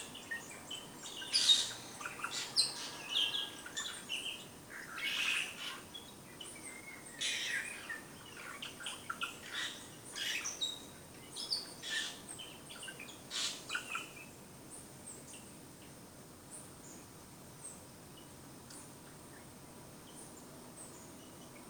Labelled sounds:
Hair-crested Drongo (Dicrurus hottentottus)
- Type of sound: song